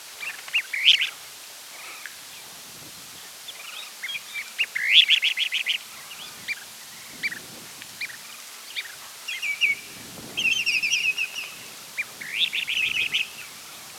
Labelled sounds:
Kentish Plover (Charadrius alexandrinus)
- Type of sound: call, song
- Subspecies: alexandrinus
- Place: 竹林盐场, Beihai, Guangxi, China
- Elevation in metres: 5
- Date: 2023-01-23 11:33
- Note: one of hundreds of plovers on the mudflat, calling and making a possiblly singing a little tune?